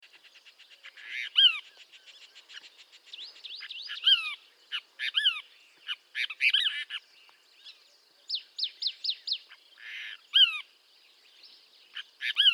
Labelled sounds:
Cassin's Kingbird (Tyrannus vociferans)
- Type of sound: dawn song
- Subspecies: vociferans
- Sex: male
- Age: adult
- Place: Portal, Arizona, United States
- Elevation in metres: 1400
- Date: 2022-07-20 04:52
- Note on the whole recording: not seen, except naked eye flying out at the end; from inside a 5 m isolated juniper on a desert slope in dispersed residential, a location over 100 m from where it breeds and spends the day, a typical dawn song location; interval shortened at 2:22